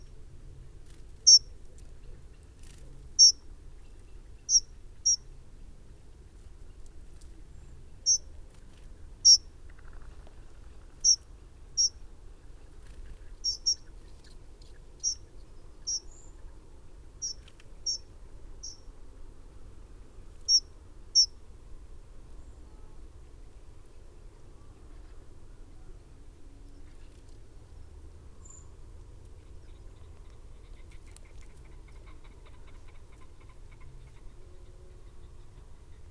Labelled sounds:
Dunnock (Prunella modularis)
- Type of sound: call
- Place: Ryedale District (near West Lutton), North Yorkshire, England, United Kingdom
- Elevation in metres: 100
- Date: 2017-11-04 16:30